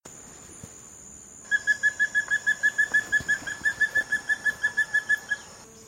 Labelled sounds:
Spot-breasted Woodpecker (Colaptes punctigula)
- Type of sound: song
- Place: Los Llanos, Apure, Venezuela
- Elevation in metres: 90
- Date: 2006-02-21 00:00